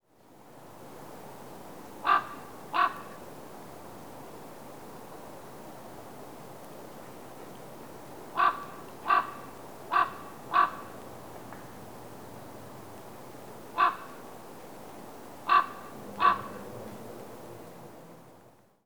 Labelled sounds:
Northern Raven (Corvus corax)
- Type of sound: call
- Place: Nüziders, Bludenz, Vorarlberg, Austria
- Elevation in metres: 1000
- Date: 2022-01-15 10:00